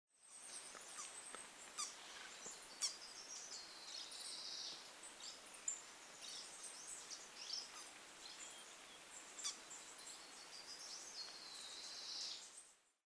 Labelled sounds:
Buff-winged Starfrontlet (Coeligena lutetiae)
- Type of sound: song
- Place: Finca Cortaderal, Santa Rosa de Cabal, Risaralda, Colombia
- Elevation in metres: 3100
- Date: 2023-07-16 09:00